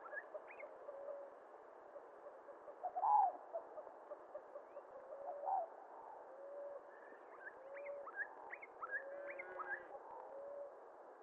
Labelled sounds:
Inca Dove (Columbina inca)
- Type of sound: song